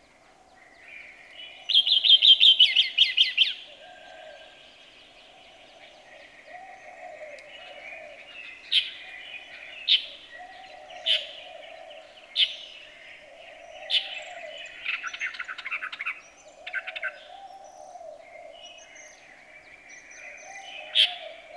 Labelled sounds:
Light-vented Bulbul (Pycnonotus sinensis)